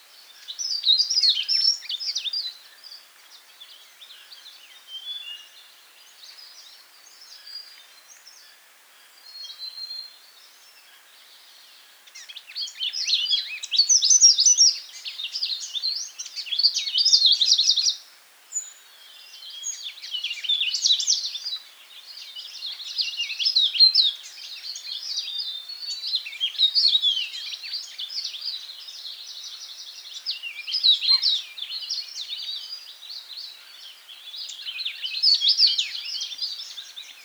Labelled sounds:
Lompobattang Leaf Warbler (Phylloscopus sarasinorum)
- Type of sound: song